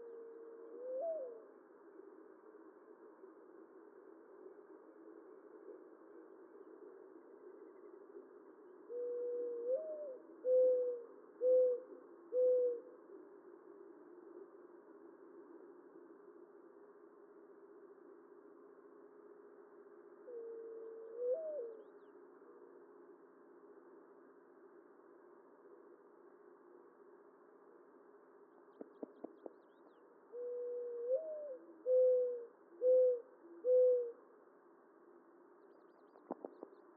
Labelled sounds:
Mourning Dove (Zenaida macroura)